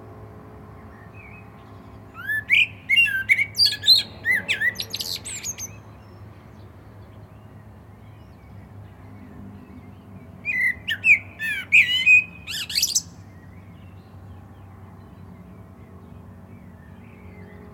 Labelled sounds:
Common Blackbird (Turdus merula)
- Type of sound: song